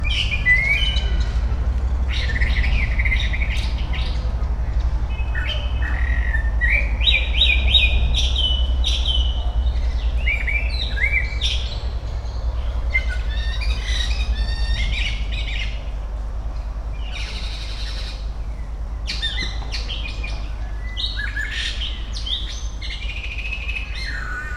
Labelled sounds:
Common Blackbird (Turdus merula)
- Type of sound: song
- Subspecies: mandarinus
- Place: Meitian Zhou, Wuyuan, Jiangxi Province, China
- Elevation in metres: 80
- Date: 2017-04-23 17:00